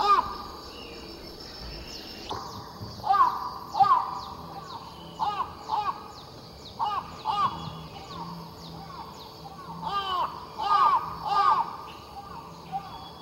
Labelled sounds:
Brown-headed Crow (Corvus fuscicapillus)
- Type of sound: song